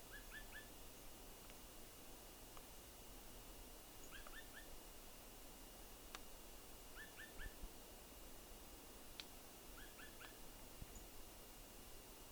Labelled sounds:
Blackish Tapaculo (Scytalopus latrans)
- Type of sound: song